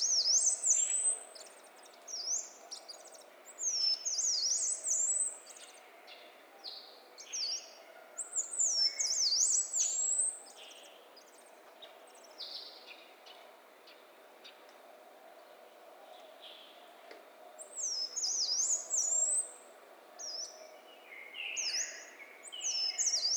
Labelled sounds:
Yellow-browed Warbler (Phylloscopus inornatus)